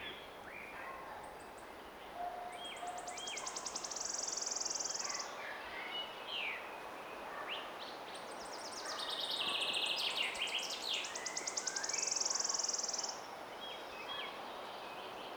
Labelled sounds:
Wood Warbler (Phylloscopus sibilatrix)
- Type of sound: song
- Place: Nowy Sącz, Nowy Sącz, Małopolskie, Poland
- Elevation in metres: 380
- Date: 2022-05-26 08:00